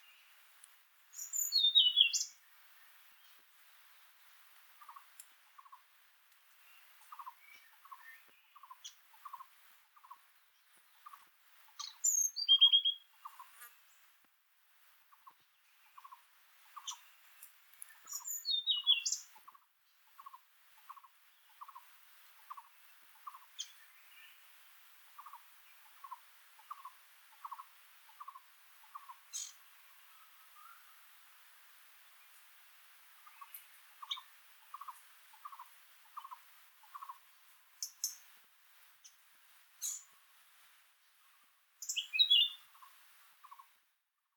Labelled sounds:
Hainan Blue Flycatcher (Cyornis hainanus)
- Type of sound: song
- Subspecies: hainanus
- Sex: male
- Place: Nam Kat Yorla Pa (waterfall road), Oudomxay, Laos
- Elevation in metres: 900
- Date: 2023-04-01 11:45
- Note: Same as XC791254